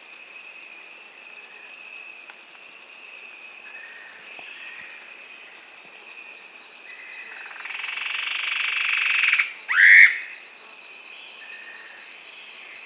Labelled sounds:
Cryptic Treehunter (Cichlocolaptes mazarbarnetti)
- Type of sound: dawn song